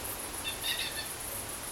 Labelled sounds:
Common Moorhen (Gallinula chloropus)
- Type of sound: nocturnal flight call
- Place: la Ville Allio Plourhan, Côtes-d'Armor, Bretagne, France
- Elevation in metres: 80
- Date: 2020-08-22 02:00